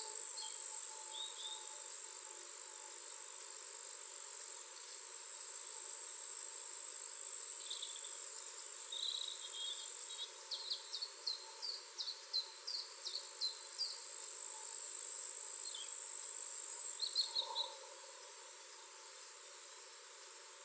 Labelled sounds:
European Robin (Erithacus rubecula)
- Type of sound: song